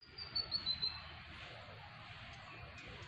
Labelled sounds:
Olive Sunbird (Cyanomitra olivacea)
- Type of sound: call
- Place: Shangarai Meru, Arusha Region, Tanzania
- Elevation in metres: 1300
- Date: 2020-09-24 14:23